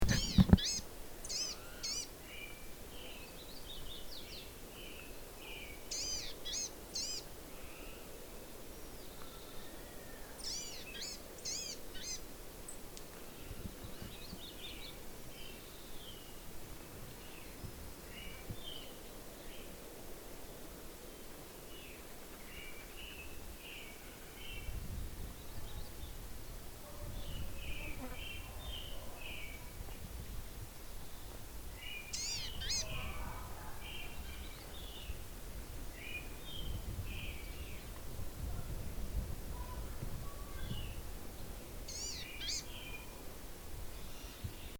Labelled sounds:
Blue-grey Gnatcatcher (Polioptila caerulea)
- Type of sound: call
- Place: Reef Campground, Carr Canyon, Cochise County, Arizona, United States
- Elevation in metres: 2200
- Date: 2017-07-01 12:02
- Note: Buzzy calls while foraging in Juniper tree at edge of dry meadow